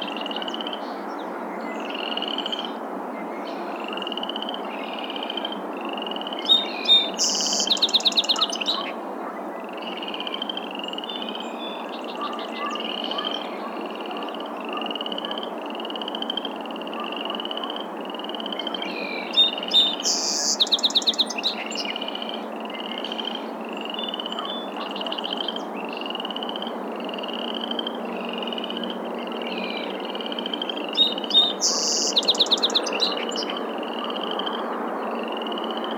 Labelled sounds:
Song Sparrow (Melospiza melodia)
- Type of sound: song